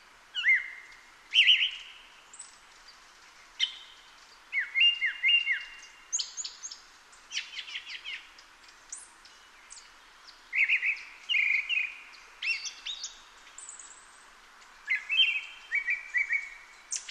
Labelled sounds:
Black Thrush (Turdus infuscatus)
- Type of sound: song